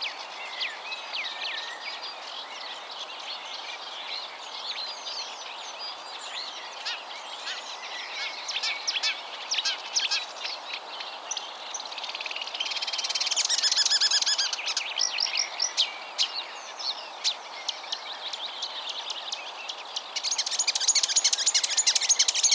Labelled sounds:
Marsh Warbler (Acrocephalus palustris)
- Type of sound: song